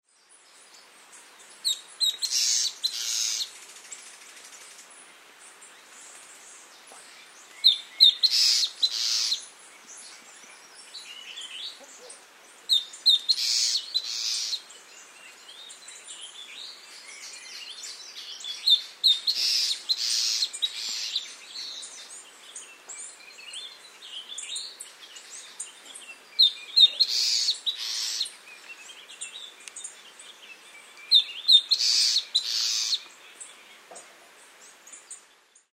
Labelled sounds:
Streak-headed Antbird (Drymophila striaticeps)
- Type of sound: song
- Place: Riosucio - Jardin, Caldas, CO (5.4989, -75.7803), Colombia
- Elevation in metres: 2800
- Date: 2019-04-14 08:30